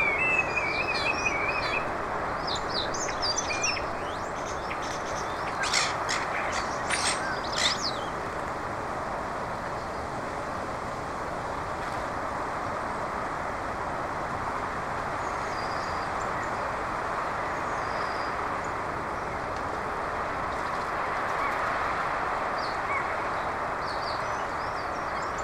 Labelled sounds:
Common Starling (Sturnus vulgaris)
- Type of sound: song